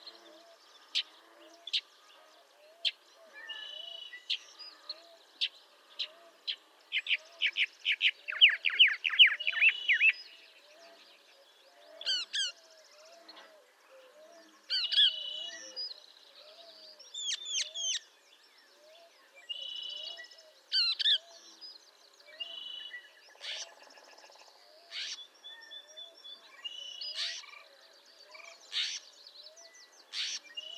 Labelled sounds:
Northern Mockingbird (Mimus polyglottos)
- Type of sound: song